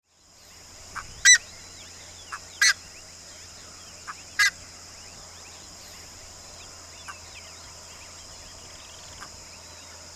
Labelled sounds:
Buff-necked Ibis (Theristicus caudatus)
- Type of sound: alarm call
- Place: Urariquera bridge, north of Boa Vista, Brazil
- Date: 2010-11-22
- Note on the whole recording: alarm call by 2 birds